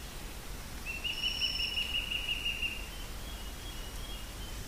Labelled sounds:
East Amazonian Fire-eye (Pyriglena leuconota)
- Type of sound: song
- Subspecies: pernambucensis
- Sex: male
- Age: adult
- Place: RPPN Gargaú, Santa Rita-PB, Paraíba, Brazil
- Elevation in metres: 30
- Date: 2022-08-16 07:30